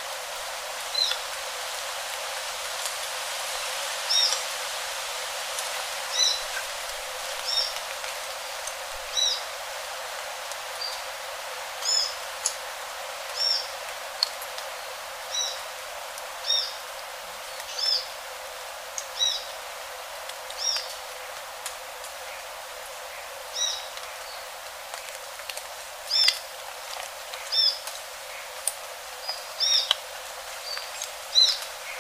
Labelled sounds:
White-flanked Antwren (Myrmotherula axillaris)
- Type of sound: call